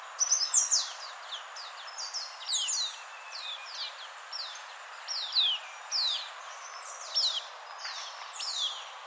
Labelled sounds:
Mayotte White-eye (Zosterops mayottensis)
- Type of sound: call
- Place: Mamoudzou, Mamoudzou, Comoros
- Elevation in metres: 20
- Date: 2017-10-16 07:00